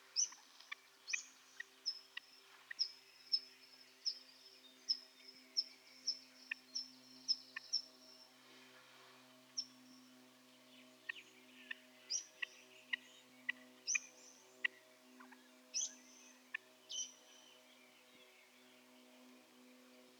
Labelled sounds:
Rock Partridge (Alectoris graeca)
- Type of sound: alarm call, call
- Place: Arrondissement de Thonon-les-Bains (near Vacheresse), Haute-Savoie, Auvergne-Rhône-Alpes, France
- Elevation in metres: 1700
- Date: 2022-06-06 07:00